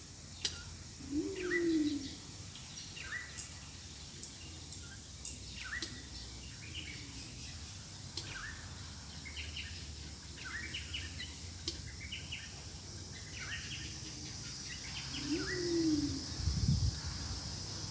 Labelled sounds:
Torresian Imperial Pigeon (Ducula spilorrhoa)
- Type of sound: call
- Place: Nightcliff, Darwin Municipality, Northern Territory, Australia
- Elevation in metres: 10
- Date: 2021-12-02 05:54
- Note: typical woo call plus some percussive vocalisations (maybe also with some mechanical sound as well?)